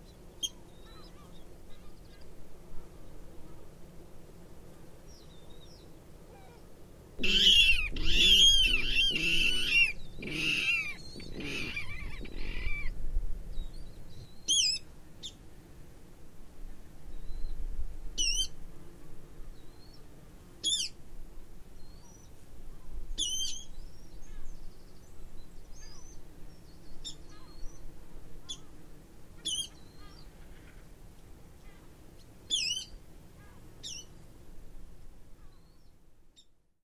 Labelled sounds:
Water Rail (Rallus aquaticus)
- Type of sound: call